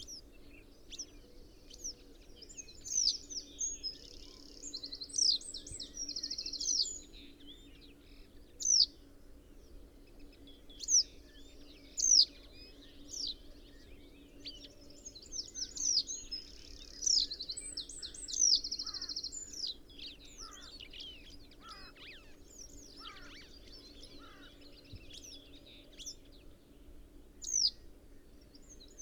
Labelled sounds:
Western Yellow Wagtail (Motacilla flava)